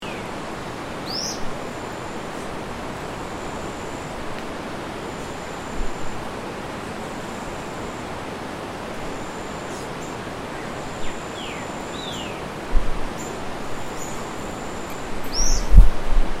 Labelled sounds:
Greenish Elaenia (Myiopagis viridicata)
- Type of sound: call, song
- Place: Santa Fé de Antioquia, Antioquia, Colombia
- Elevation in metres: 700
- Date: 2017-06-23 06:00